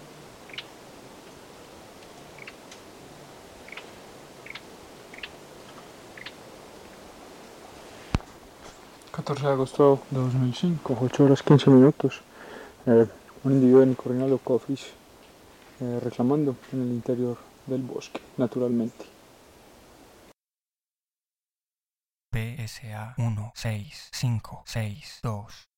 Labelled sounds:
Grey-breasted Wood Wren (Henicorhina leucophrys)
- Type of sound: call